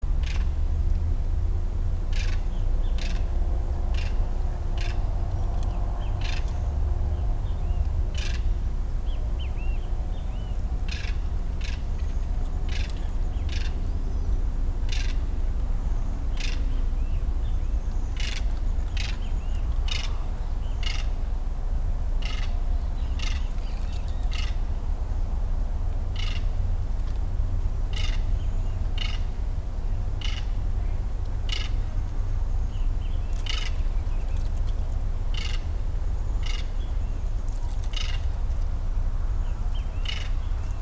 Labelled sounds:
Crested Caracara (Caracara plancus)
- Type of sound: call
- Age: adult
- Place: Mossoró, Mossoró, Rio Grande do Norte, Brazil
- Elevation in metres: 10
- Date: 2018-05-21 14:54